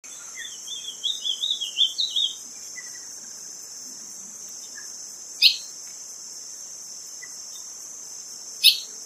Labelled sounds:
Ultramarine Grosbeak (Cyanoloxia brissonii)
- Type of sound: call, song
- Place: Nerópolis, Nerópolis, Goiás, Brazil
- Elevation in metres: 850
- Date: 2018-03-30 16:09